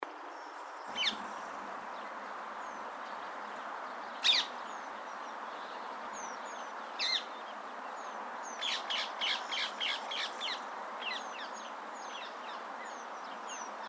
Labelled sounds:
Rose-ringed Parakeet (Psittacula krameri)
- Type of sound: call, flight call
- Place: paseo de san juan de aznalfarache, sevilla, andalucía, Spain
- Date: 2015-04-11